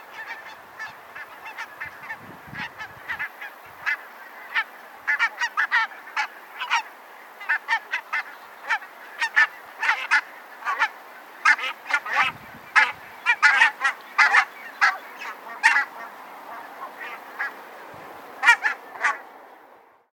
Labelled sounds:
Barnacle Goose (Branta leucopsis)
- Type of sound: flight call